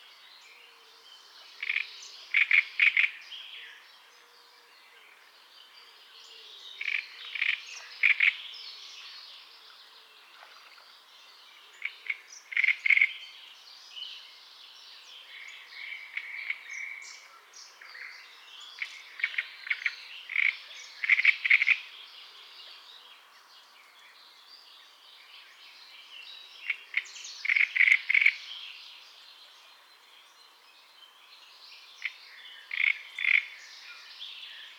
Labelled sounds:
Great Reed Warbler (Acrocephalus arundinaceus)